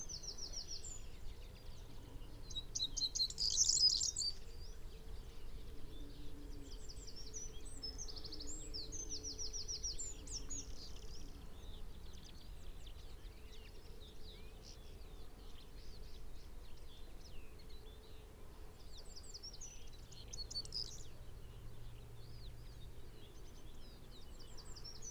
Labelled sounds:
Corn Bunting (Emberiza calandra)
- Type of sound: song
- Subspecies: calandra
- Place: Ryedale District (near West Lutton), North Yorkshire, England, United Kingdom
- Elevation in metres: 90
- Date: 2022-04-11 08:00